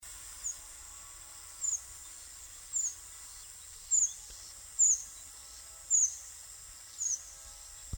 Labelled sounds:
Red Avadavat (Amandava amandava)
- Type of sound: flight call
- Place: Shrigao, Bicholim, North Goa, Goa, India
- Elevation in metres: 0
- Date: 2015-11-29 08:30